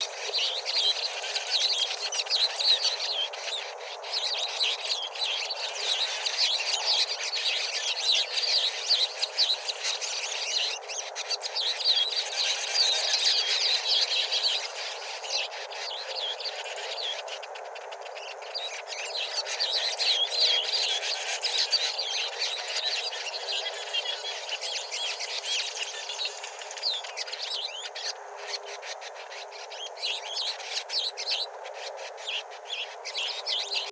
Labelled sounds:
Speke's Weaver (Ploceus spekei)
- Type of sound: call, song
- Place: Near Hyena Dam, Nairobi National Park, Nairobi County, Kenya
- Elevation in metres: 1700
- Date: 2017-12-03 09:37